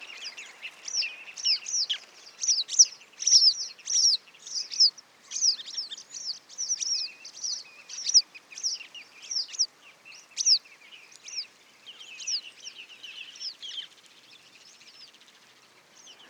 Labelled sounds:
Western Yellow Wagtail (Motacilla flava)
- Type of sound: flight call, flock in flight
- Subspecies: flavissima
- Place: Île-de-Sein, Finistère, Bretagne, France
- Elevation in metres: 0
- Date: 2020-09-07 08:00